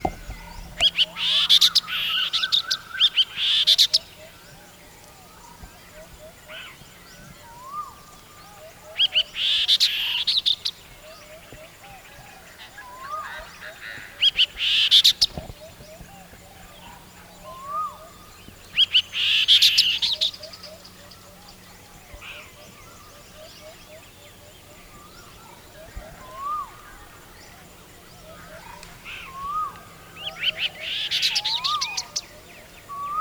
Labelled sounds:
Chestnut-capped Babbler (Timalia pileata)
- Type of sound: subsong
- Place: Tambon Bang Phra, Amphoe Si Racha, Chang Wat Chon Buri, Thailand
- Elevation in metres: 60
- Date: 2021-01-09 09:30